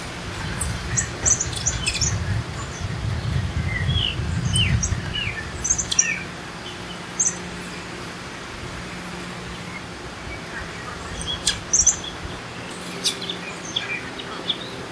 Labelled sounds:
Swallow-tailed Hummingbird (Eupetomena macroura)
- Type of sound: song
- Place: Reserva do Setor Sítio de Recreio Caraíbas-Goiânia, Goiás, Brazil
- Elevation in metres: 750
- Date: 2019-04-10 14:01